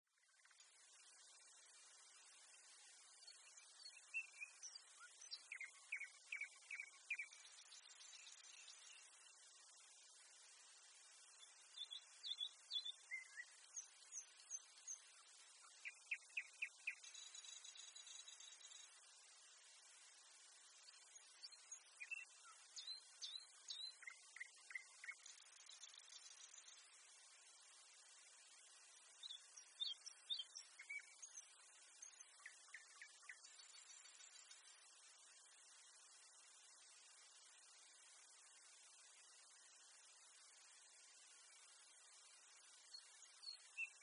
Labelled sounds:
Thrush Nightingale (Luscinia luscinia)
- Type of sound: song
- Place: Kremnaje, Žytkavicki rajon, Homieĺskaja voblasć, Belarus
- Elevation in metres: 120
- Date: 2018-05-01 21:00
- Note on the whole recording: highpass filter, fader